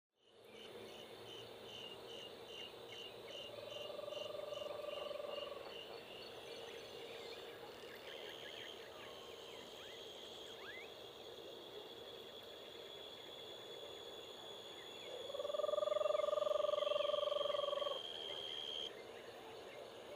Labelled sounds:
Eastern Screech Owl (Megascops asio)
- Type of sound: song
- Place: Bentsen-Rio Grande SP, Texas, United States
- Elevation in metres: 40
- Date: 2015-05-12 20:35
- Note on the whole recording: a couple birds not seen